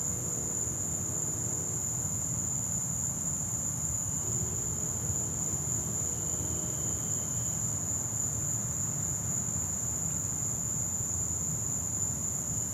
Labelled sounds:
Great Horned Owl (Bubo virginianus)
- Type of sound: song